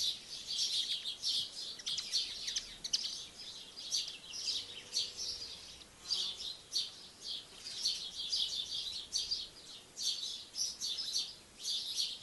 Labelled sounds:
House Sparrow (Passer domesticus)